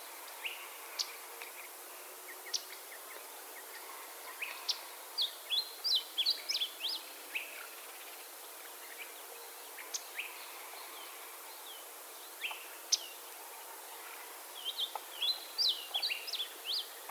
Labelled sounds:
Orange-breasted Bunting (Passerina leclancherii)